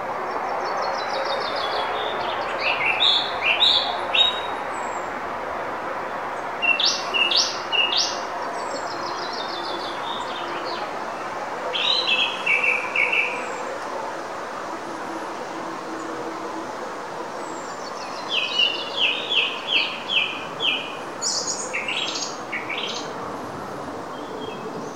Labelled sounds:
Song Thrush (Turdus philomelos)
- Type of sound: song